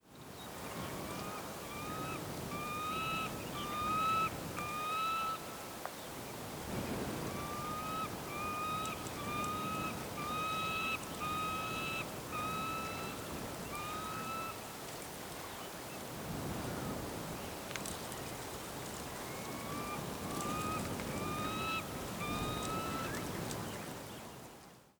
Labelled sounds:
Peregrine Falcon (Falco peregrinus)
- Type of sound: call
- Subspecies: brookei
- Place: Table de Jugurtha, Qalat -As-Sanan, El Kef, Tunisia
- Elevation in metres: 1200
- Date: 2016-02-22 09:40